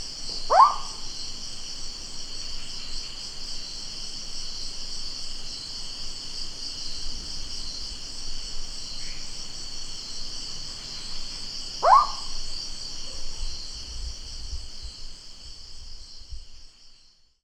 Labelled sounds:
Sunda Scops Owl (Otus lempiji)
- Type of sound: song